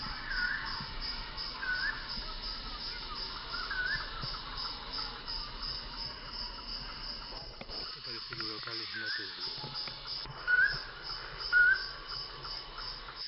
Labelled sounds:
Short-tailed Nighthawk (Lurocalis semitorquatus)
- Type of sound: call, song
- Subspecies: nattererii
- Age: adult
- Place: Puerto Iguazú, Iguazú, Misiones, Argentina
- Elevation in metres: 220
- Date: 1999-10-29 21:00
- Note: Calls of nightjars flying around treetops. Recorded along a road